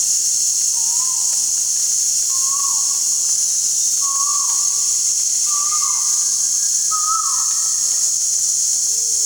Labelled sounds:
Asian Koel (Eudynamys scolopaceus)
- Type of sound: call
- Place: PICOP, Philippines
- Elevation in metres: 150
- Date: 2014-03-27 07:00